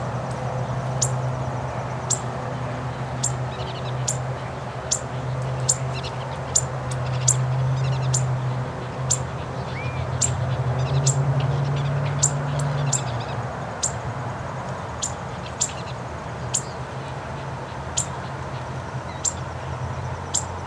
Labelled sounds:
Virginia's Warbler (Leiothlypis virginiae)
- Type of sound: call
- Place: St Vrain Greenway, Boulder Cty, Colorado, United States
- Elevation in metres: 1500
- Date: 2023-09-14 8:46